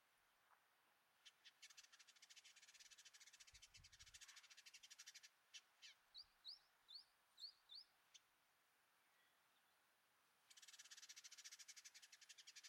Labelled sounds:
Village Indigobird (Vidua chalybeata)
- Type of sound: song